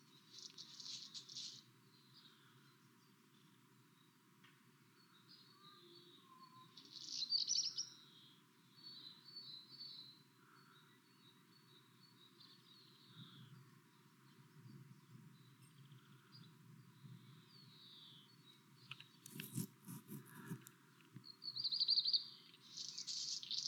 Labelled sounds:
Black Redstart (Phoenicurus ochruros)
- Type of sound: song